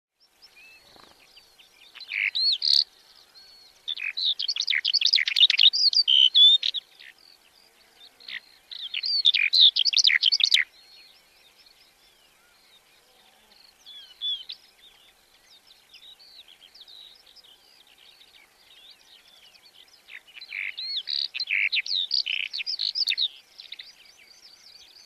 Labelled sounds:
Eurasian Skylark (Alauda arvensis)
- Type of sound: call, song
- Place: Coastal meadows near Põgari-Sassi, Estonia
- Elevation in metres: 0
- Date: 2018-06-11 05:21
- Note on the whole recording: Sitting very nearby and flying short distances. Song fragments and calls. There were two but unsure if they were at the same time close to the microphone. Other(s) singing in the background. Recorded from webcam coastal meadows Põgari-Sassi, Estonia